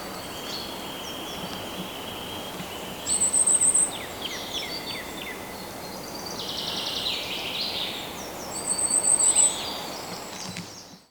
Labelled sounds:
Common Firecrest (Regulus ignicapilla)
- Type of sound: song